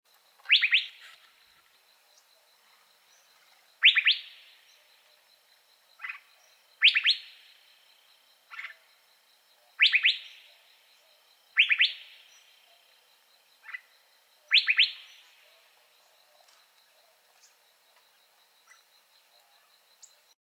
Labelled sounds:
Curve-billed Thrasher (Toxostoma curvirostre)
- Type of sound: call
- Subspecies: celsum
- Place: Portal, Arizona, United States
- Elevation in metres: 1400
- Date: 2012-09-25 18:17
- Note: 1st of four recordings of this individual; evening calls including typical 3-note and several throaty chortles